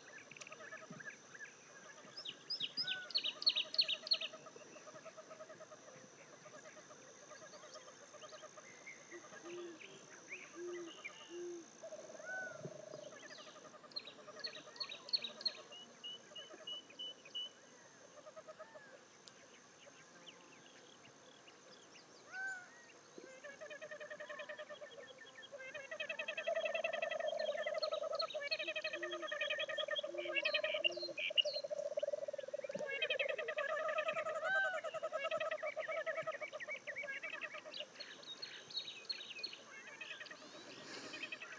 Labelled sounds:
Lesser Nighthawk (Chordeiles acutipennis)